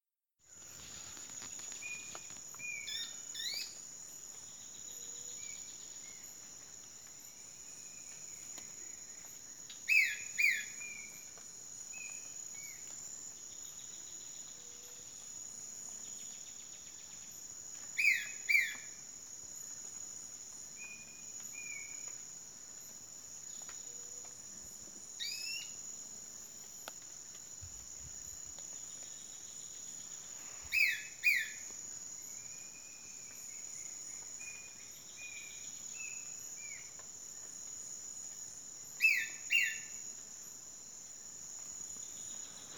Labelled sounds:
Brownish Twistwing (Cnipodectes subbrunneus)
- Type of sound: call, song
- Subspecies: subbrunneus
- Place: Cueva Del Condor, Doradal, Antioquia, Colombia
- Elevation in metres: 600
- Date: 2018-06-30 07:48